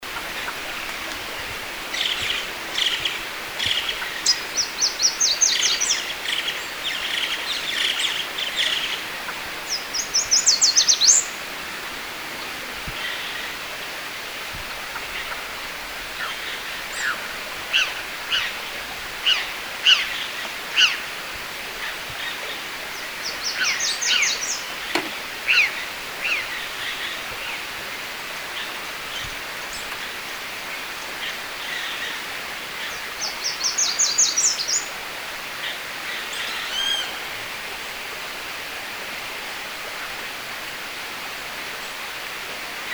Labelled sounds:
Chestnut-capped Warbler (Basileuterus delattrii)
- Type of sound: song
- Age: adult
- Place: La Paz, La Paz, Departamento de La Paz, Honduras
- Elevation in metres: 850
- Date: 2019-12-28 07:00
- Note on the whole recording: Grabado con Olympus LS-P4 a 1.5 km de la ciudad de la Paz con direccion a tierra colorada saliendo por la cueva del leon